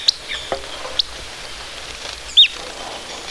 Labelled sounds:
Black-capped Flycatcher (Empidonax atriceps)
- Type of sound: call
- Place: Bajo Gloria, Genesis II Natural Area, Costa Rica
- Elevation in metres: 2300
- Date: 1992-03-23
- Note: Final note is second bird displacing first bird off perch